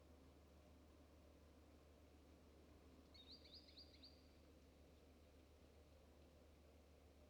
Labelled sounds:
Green Sandpiper (Tringa ochropus)
- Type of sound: nocturnal flight call
- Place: Ulrum, Het Hogeland, Groningen, Netherlands
- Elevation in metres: 0
- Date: 2022-08-30 02:02